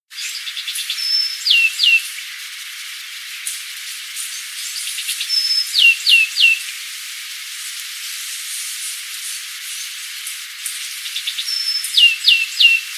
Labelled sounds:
Bewick's Wren (Thryomanes bewickii)
- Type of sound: song
- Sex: male
- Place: Borrow Pit, Bill Williams River National Wildlife Refuge, La Paz County, Arizona, United States
- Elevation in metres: 150
- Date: 2015-07-29 09:00